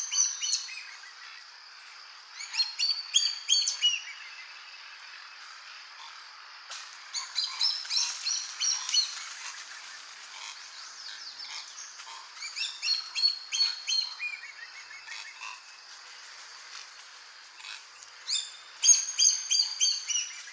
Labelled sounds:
Common Black Hawk (Buteogallus anthracinus)
- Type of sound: song